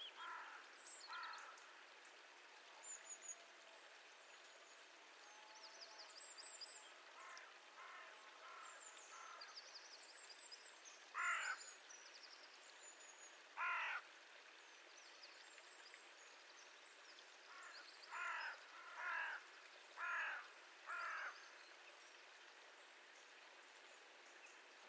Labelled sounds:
Carrion Crow (Corvus corone)